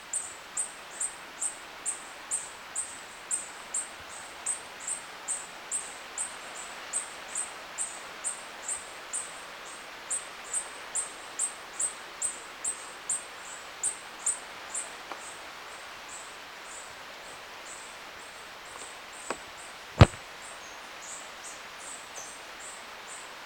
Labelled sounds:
Tawny-bellied Hermit (Phaethornis syrmatophorus)